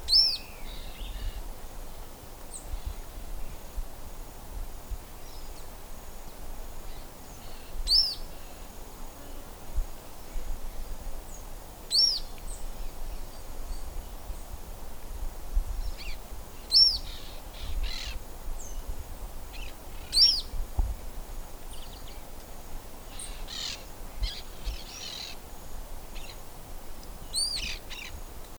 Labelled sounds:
Social Flycatcher (Myiozetetes similis)
- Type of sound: song